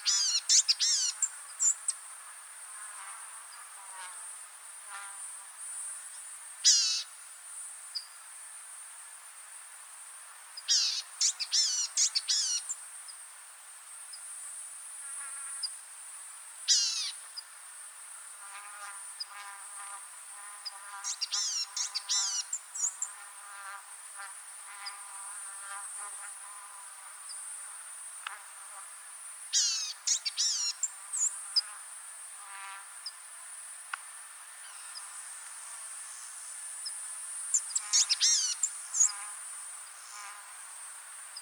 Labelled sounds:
Blue-grey Gnatcatcher (Polioptila caerulea)